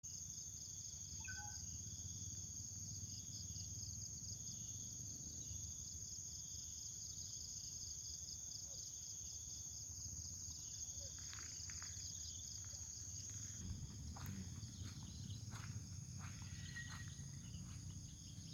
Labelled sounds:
Malayan Black Magpie (Platysmurus leucopterus)
- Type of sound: call, song
- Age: adult
- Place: Teluk Meranti, Pelalawan Regency, Riau, Indonesia
- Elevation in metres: 20
- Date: 2019-11-21 06:00
- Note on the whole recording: Group of three birds. On non forest environment